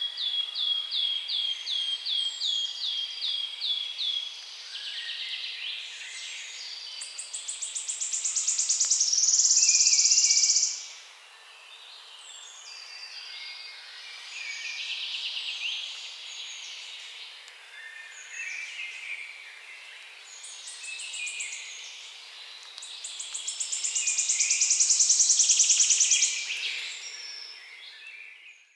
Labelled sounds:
Wood Warbler (Phylloscopus sibilatrix)
- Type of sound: song